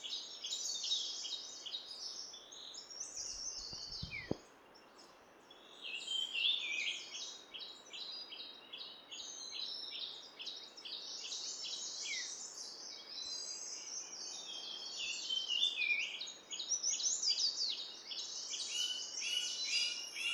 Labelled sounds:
Bay Woodpecker (Blythipicus pyrrhotis)
- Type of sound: drumming, song
- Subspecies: pyrrhotis
- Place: Nam Kat Yorla Pa (waterfall road), Oudomxay, Laos
- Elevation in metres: 800
- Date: 2021-03-08 08:00
- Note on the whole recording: First drumming, then calling (01:05) and drumming again (01:14, 01:28) and finally calling again in the distance. Likely two birds in the area, in dense mature bamboo stands (01:51)